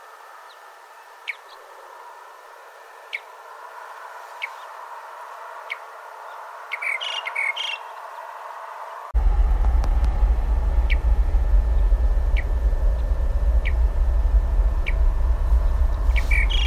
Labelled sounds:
Western Meadowlark (Sturnella neglecta)
- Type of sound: call